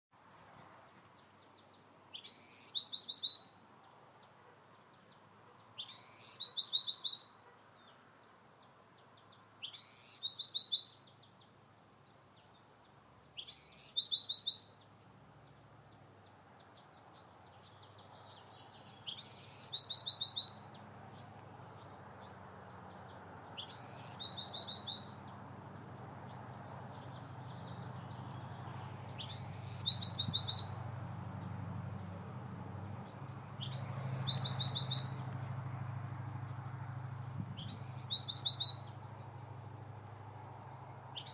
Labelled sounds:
Bewick's Wren (Thryomanes bewickii)
- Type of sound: song
- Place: Yerington, Lyon County, Nevada, United States
- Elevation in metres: 1300
- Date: 2015-07-18 13:30
- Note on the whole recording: This bird was singing very loudly from a branch about 10ft directly above me. Later in the recording another BEWR starts to approach from within a dense brushy thicket and the two birds start calling back and forth at one another